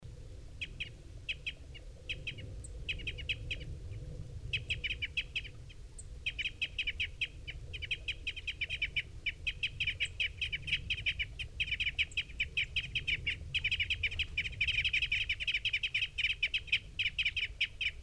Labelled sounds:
Red Crossbill (Loxia curvirostra)
- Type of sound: call
- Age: adult
- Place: Sierra de Segura (near Don Domingo), Jaén, Andalucía, Spain
- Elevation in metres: 1700
- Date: 2021-11-06
- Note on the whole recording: Recogido mediante grabadora pasiva colocada en un punto donde las aves acuden a beber. el hábitat consiste de pinar abierto de media montaña fuertemente escarpado y con matorral. Por la zona discurre un arroyo en el que diversas especies de pájaros beben y se bañan